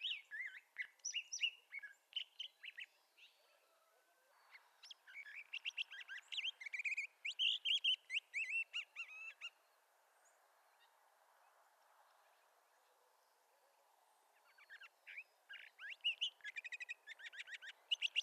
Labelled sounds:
Curve-billed Thrasher (Toxostoma curvirostre)
- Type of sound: song